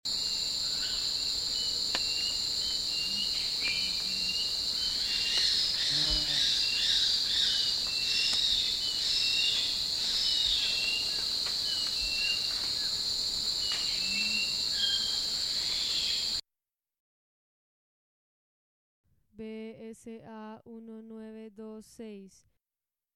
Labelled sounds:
Banded Antbird (Dichrozona cincta)
- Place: PNN Chiribiquete, sararamano, Colombia
- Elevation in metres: 350
- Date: 2000-01-04